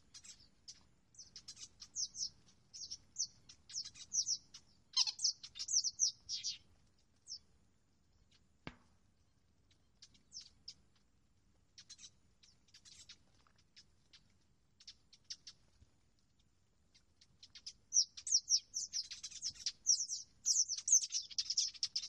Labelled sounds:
Black-headed Weaver (Ploceus melanocephalus)